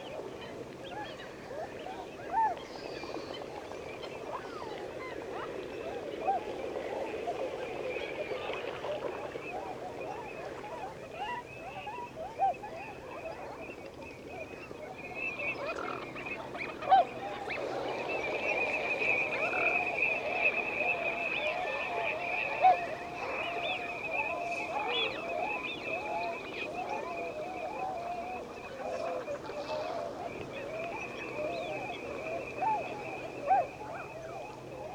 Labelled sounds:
Tundra Swan (Cygnus columbianus)